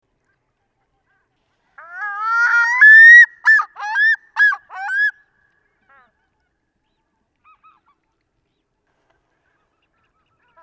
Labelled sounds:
Pacific Loon (Gavia pacifica)
- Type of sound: song
- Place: Freshwater Lake, Barrow, North Slope Borough, Alaska, United States
- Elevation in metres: 10
- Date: 2013-06-13 01:40
- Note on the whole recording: natural vocalizations; song from one of a pair of birds near the edge of a large tundra lake surrounded by very wet tundra